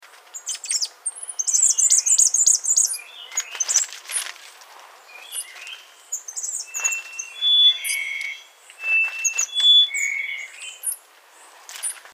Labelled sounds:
Blue-capped Tanager (Sporathraupis cyanocephala)
- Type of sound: call, song
- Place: Abra Maruncunca, Puno, Peru
- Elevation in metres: 2050
- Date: 2009-11-08 10:00